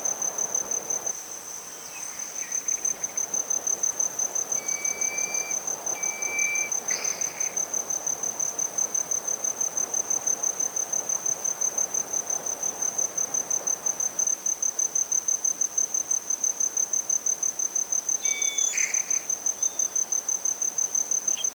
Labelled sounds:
Whistling Heron (Syrigma sibilatrix)